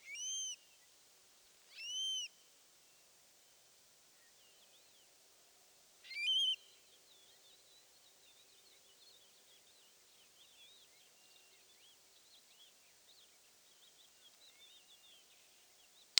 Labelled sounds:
Eurasian Stone-curlew (Burhinus oedicnemus)
- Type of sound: alarm call
- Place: Valdejalón (near Pozuelo de Aragón), Zaragoza, Aragon, Spain
- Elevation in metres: 480
- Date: 2023-03-21 05:45